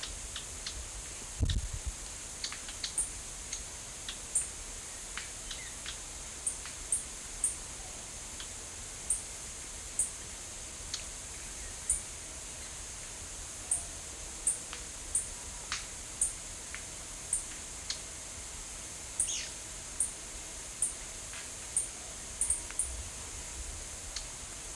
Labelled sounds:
Grey-headed Tanager (Eucometis penicillata)
- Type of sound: call